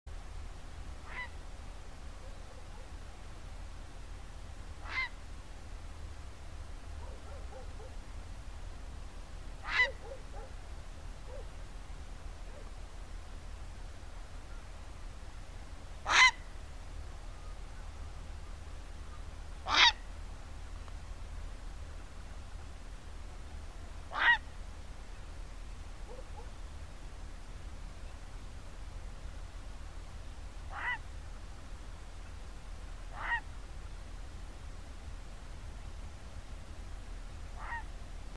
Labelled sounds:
Grey Heron (Ardea cinerea)
- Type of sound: flight call
- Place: salinas de bonanza, sanlúcar de barrameda, cádiz, andalucía, Spain
- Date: 2016-06-18
- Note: Grabado en zona de tablas de salina inundada